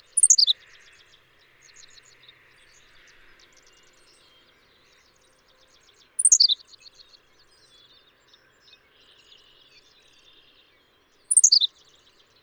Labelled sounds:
Henslow's Sparrow (Centronyx henslowii)
- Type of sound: song